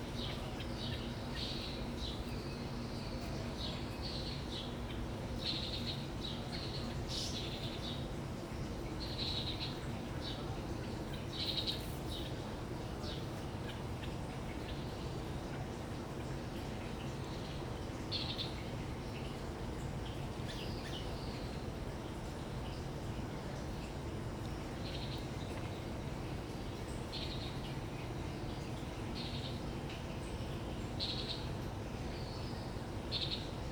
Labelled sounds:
Antillean Nighthawk (Chordeiles gundlachii)
- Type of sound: call